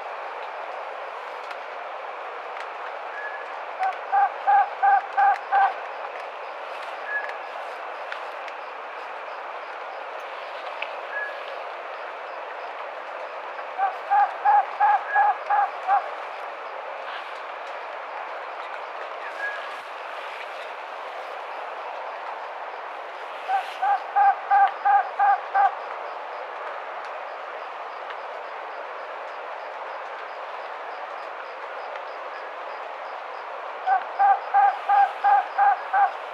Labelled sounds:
Rainforest Scops Owl (Otus rutilus)
- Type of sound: call